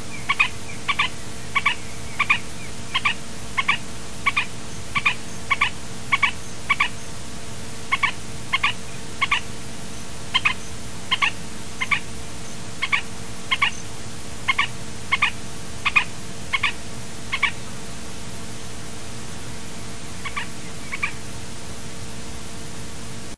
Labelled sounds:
Red-shouldered Spinetail (Synallaxis hellmayri)
- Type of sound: alarm call